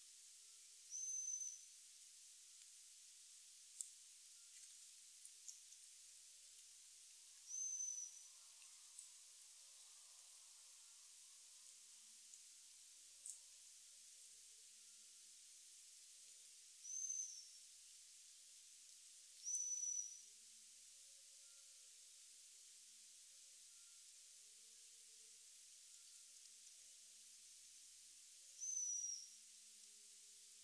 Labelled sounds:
Eurasian Pygmy Owl (Glaucidium passerinum)
- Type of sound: begging call